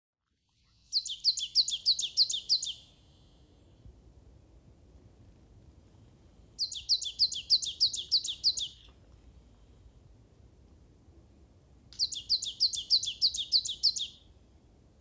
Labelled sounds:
Coal Tit (Periparus ater)
- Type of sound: song
- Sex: male
- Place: Høsbjør, Ringsaker, County of Hedmark, Norway
- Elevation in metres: 150
- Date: 2018-12-27 13:56